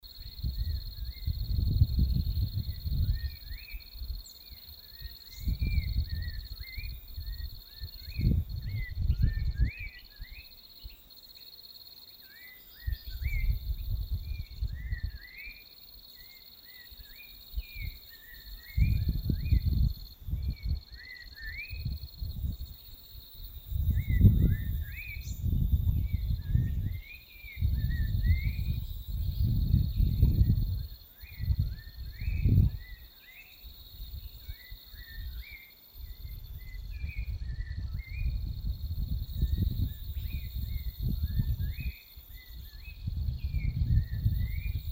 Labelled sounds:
Abbott's Babbler (Malacocincla abbotti)
- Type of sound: call, song
- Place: Khao Yai National Park, Nakhon Ratchasima, Thailand
- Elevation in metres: 750
- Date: 2017-07-21 07:09